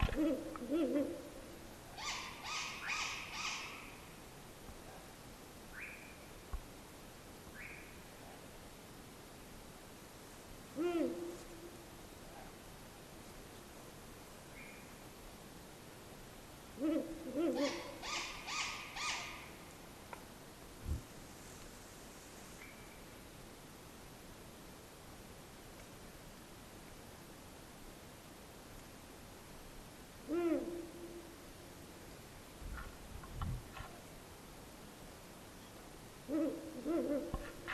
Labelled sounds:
Ural Owl (Strix uralensis)
- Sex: male
- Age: juvenile
- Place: Krajcy, Liepieĺski rajon, Viciebskaja voblasć, Belarus
- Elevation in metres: 170
- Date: 2016-06-23 23:30
- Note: Birds stressed. The playback for the nightjar (monitoring) scared young bird of S. uralensis. Parents arrived at his call. The border between wet pine wood and moor